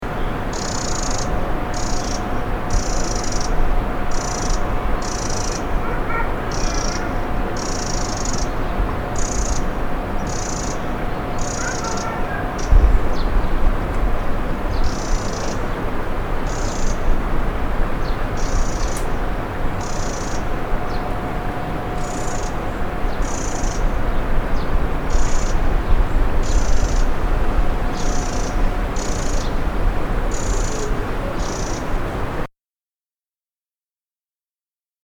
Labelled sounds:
Eurasian Wren (Troglodytes troglodytes)
- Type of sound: call
- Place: fr, Crete de couret, Luz SAint SAuveur, Hautes Pyrénées, France
- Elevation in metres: 420
- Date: 2011-07-11
- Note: background noise strong